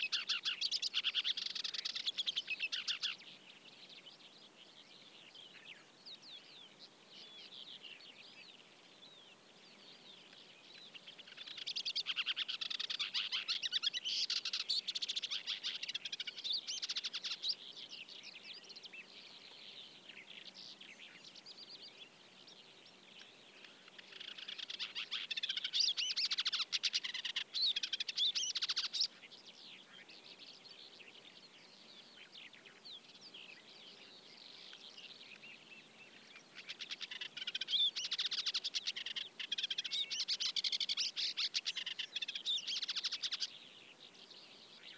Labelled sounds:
Sykes's Warbler (Iduna rama)
- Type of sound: song